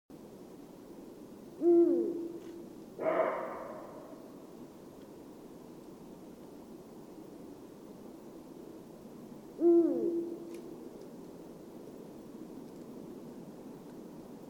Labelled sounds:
Eurasian Eagle-Owl (Bubo bubo)
- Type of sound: song
- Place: Karlsborg, Västergötland, Sweden
- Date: 2011-01-30 17:09
- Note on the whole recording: roedeer in background